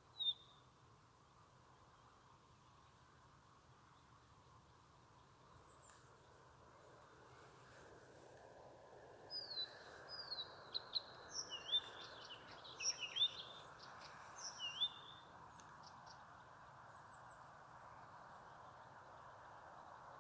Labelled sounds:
Blyth's Reed Warbler (Acrocephalus dumetorum)
- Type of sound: song